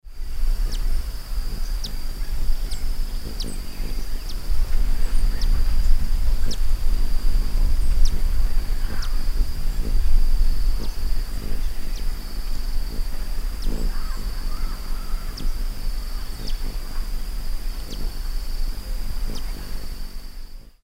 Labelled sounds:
Butterfly Coquette (Lophornis verreauxii)
- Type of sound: song
- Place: Estancia Caparu-Lagunitas, Santa Cruz, Bolivia
- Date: 2006-03-05